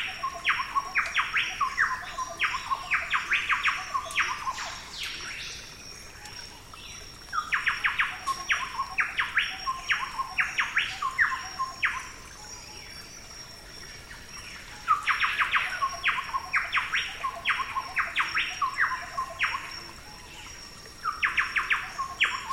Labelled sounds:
Chowchilla (Orthonyx spaldingii)
- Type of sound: song